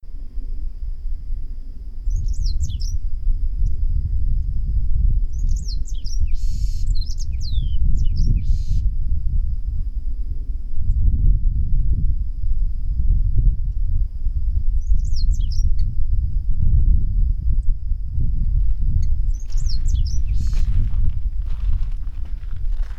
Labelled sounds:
Hellmayr's Pipit (Anthus hellmayri)
- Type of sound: song
- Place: Campos do Jordão, São Paulo, Brazil
- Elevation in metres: 1900
- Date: 2019-03-15 16:00